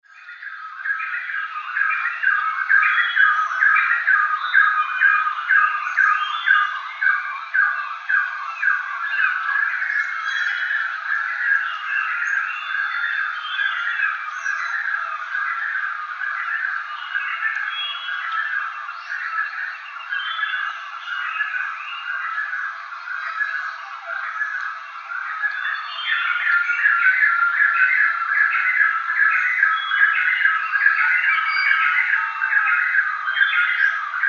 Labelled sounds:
Black-breasted Wood Quail (Odontophorus leucolaemus)
- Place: Cachí, Cartago Province, Costa Rica
- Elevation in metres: 1500
- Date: 2023-04-18 09:00